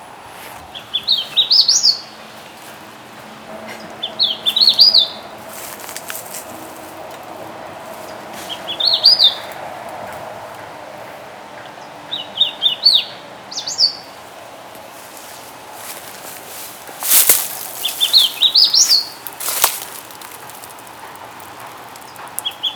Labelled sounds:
Hooded Warbler (Setophaga citrina)
- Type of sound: song